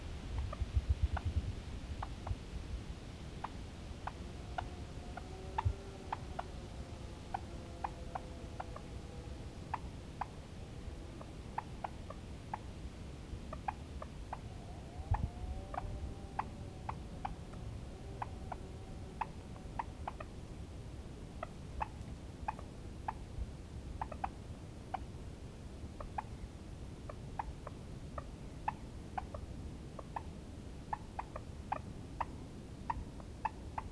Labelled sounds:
Wild Turkey (Meleagris gallopavo)
- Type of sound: call
- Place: Ferndale, Lake County, Montana, United States
- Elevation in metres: 950
- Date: 2016-09-02 19:17
- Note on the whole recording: Birds on night roost. recording amplified